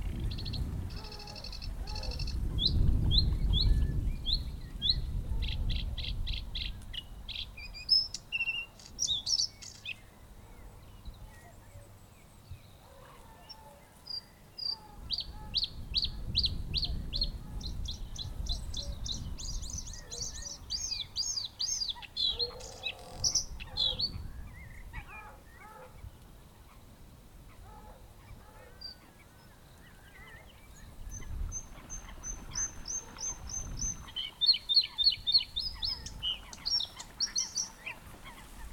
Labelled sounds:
Bluethroat (Luscinia svecica)
- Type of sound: song